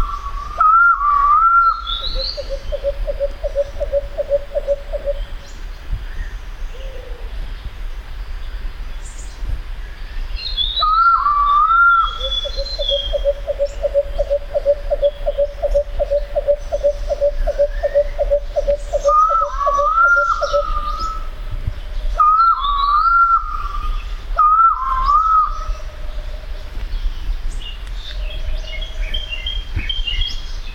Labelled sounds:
Sumatran Ground Cuckoo (Carpococcyx viridis)
- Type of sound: call